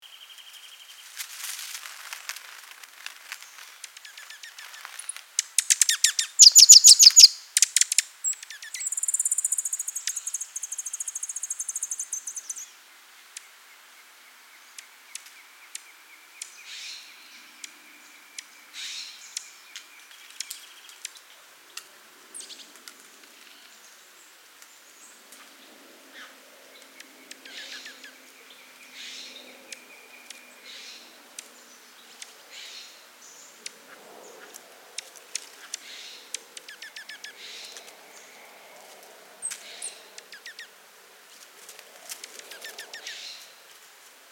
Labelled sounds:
Dark-eyed Junco (Junco hyemalis)
- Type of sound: call
- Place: Picchetti Ranch Open Space Preserve, Santa Clara, California, United States
- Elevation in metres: 240
- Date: 2012-09-09 09:34
- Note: Calls from a pair of juncos that had been foraging quietly on the ground and then suddenly spiraled into the air together while calling loudly. Eventually they settled in the branches of a small bush and gave the quieter 'tew-tew' calls heard at the end of the cut